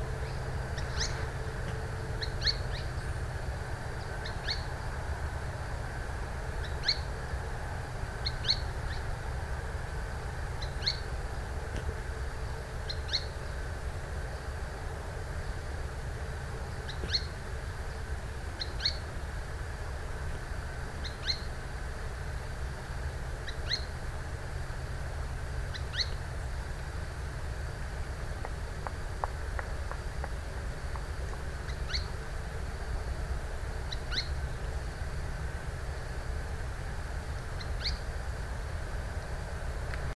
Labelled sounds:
Azara's Spinetail (Synallaxis azarae)
- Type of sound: song